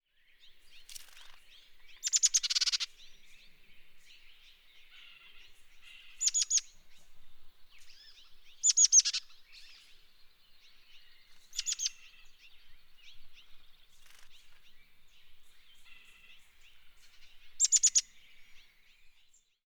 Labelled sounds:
Bridled Titmouse (Baeolophus wollweberi)
- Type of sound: call
- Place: United States Cave Creek, Chiricahua Mountains, Cochise County, Arizona, United States
- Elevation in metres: 1570
- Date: 2008-07-11 07:25